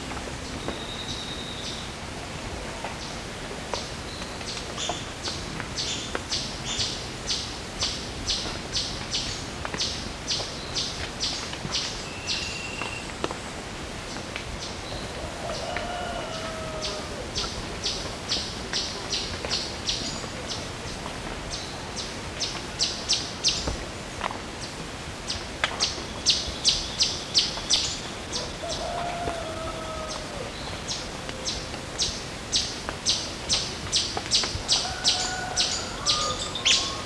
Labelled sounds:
Sparkling Violetear (Colibri coruscans)
- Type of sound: song